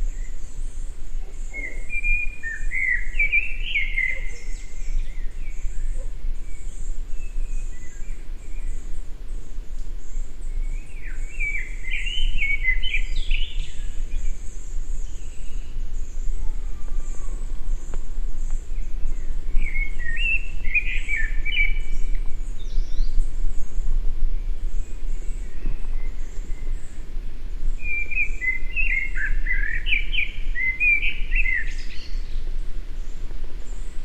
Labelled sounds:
Common Blackbird (Turdus merula)
- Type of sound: song